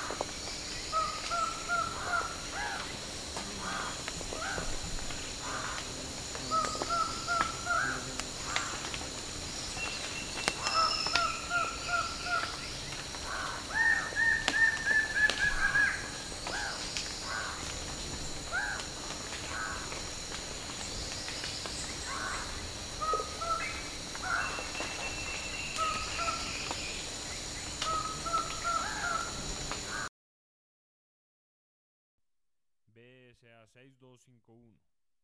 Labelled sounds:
White-shouldered Antshrike (Thamnophilus aethiops)